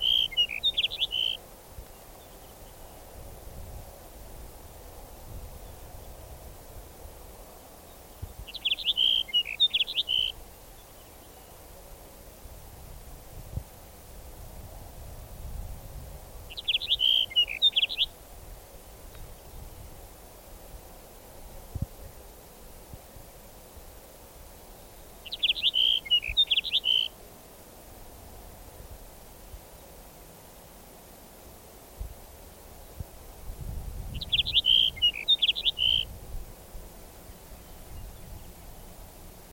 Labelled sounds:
Sagebrush Sparrow (Artemisiospiza nevadensis)
- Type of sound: song